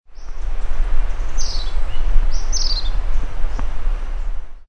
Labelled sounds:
Foothill Elaenia (Myiopagis olallai)
- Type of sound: call?
- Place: Villa Rica area, Pasco, Peru
- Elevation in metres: 1650
- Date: 2010-07-18 15:05